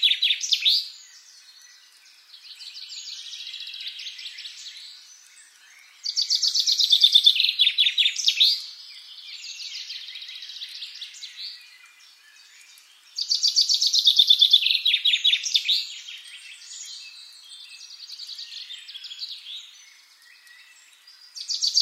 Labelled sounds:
Common Chaffinch (Fringilla coelebs)
- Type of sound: song